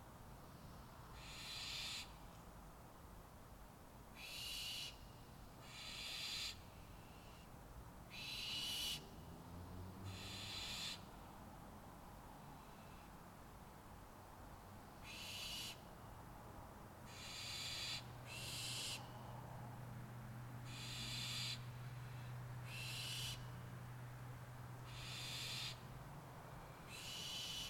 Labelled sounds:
Western Barn Owl (Tyto alba)